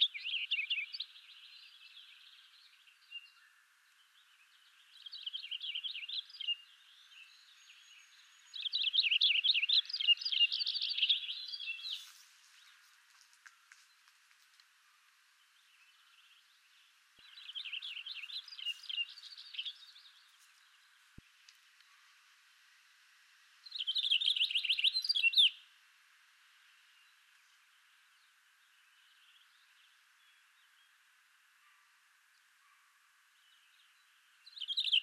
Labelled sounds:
Cassin's Finch (Haemorhous cassinii)